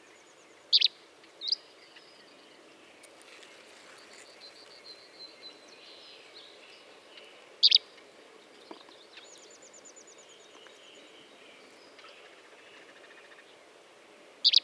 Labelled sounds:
American Grey Flycatcher (Empidonax wrightii)
- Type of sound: song